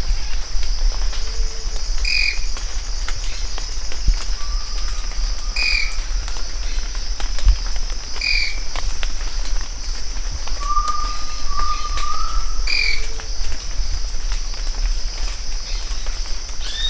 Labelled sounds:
Acre Tody-Tyrant (Hemitriccus cohnhafti)
- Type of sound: song